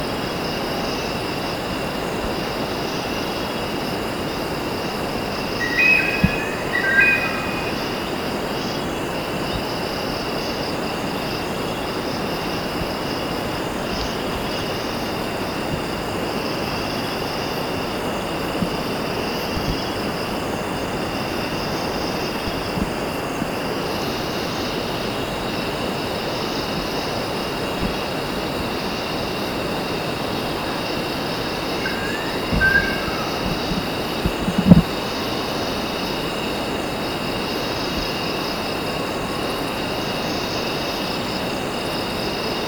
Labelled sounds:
Dusky Megapode (Megapodius freycinet)
- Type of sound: call
- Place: Kali Batu Putih, Halmahera, Indonesia
- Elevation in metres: 90
- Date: 1997-08-02